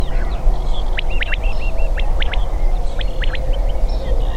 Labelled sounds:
Common Quail (Coturnix coturnix)
- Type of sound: song
- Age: adult
- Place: Södra Möckleby, Sweden
- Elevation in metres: 20
- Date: 2023-05-23 20:20